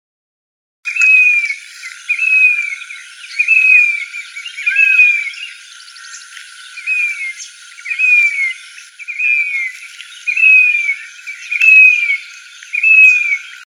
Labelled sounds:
Grey-bellied Cuckoo (Cacomantis passerinus)
- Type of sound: call
- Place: Pale-Velsao, Goa, India
- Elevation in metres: 10
- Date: 2014-06-15 10:00
- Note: Slight Noise reduction done, shortened interval in between which was longer by about 6-7 seconds. Habitat: open hillside with light vegetation, Weather: raining and cloudy